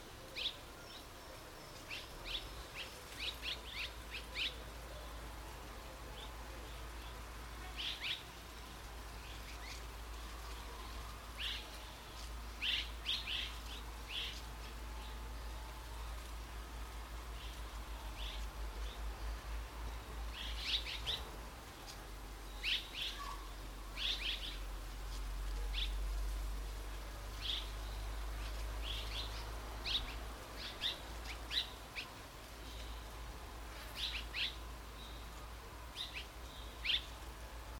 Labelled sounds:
Red-rumped Swallow (Cecropis daurica)